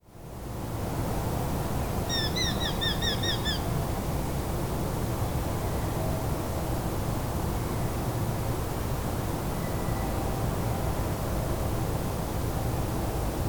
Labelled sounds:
Eurasian Hobby (Falco subbuteo)
- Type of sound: call, song
- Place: Amersfoort, Amersfoort, Utrecht, Netherlands
- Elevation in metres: 30
- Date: 2019-07-10 04:35
- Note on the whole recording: heard on night recording in garden both song and call